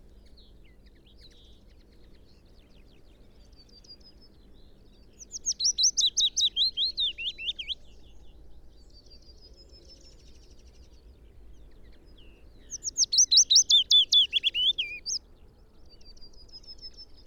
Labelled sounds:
Willow Warbler (Phylloscopus trochilus)
- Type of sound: song